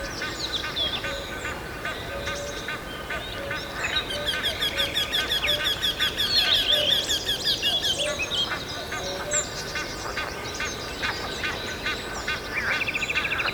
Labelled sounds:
Eurasian Wryneck (Jynx torquilla)
- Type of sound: song